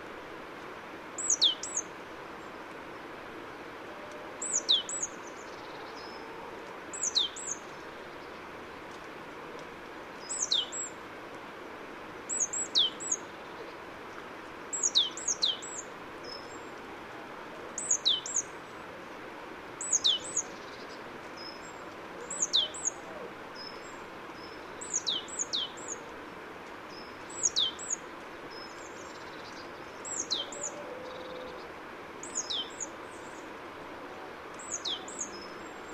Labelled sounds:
Great Tit (Parus major)
- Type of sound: song